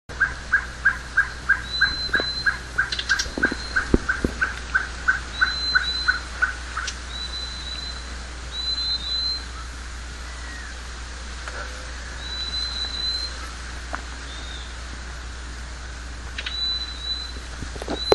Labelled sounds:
Russet-throated Puffbird (Hypnelus ruficollis)
- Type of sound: call
- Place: San Juan Nepomuceno, Bolívar, Colombia
- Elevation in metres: 300
- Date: 2015-01-03 07:00